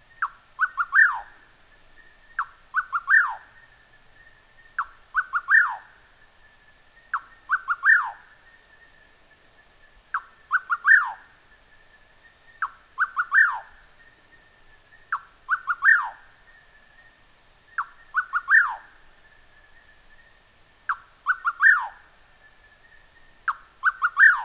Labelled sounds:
Rufous Nightjar (Antrostomus rufus)
- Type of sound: song